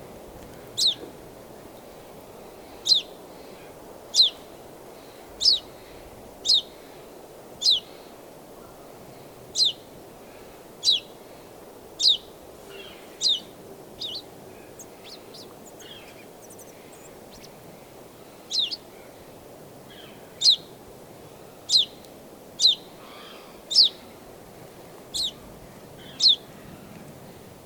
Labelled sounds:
Painted Whitestart (Myioborus pictus)
- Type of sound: song